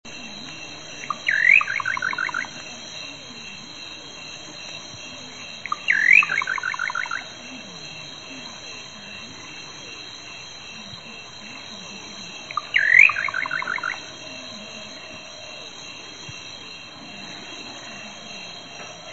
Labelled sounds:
Little Nightjar (Setopagis parvula)
- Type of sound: song
- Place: Estancia S. Juan Poriahu, Corrientes, Argentina
- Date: 1992-11-10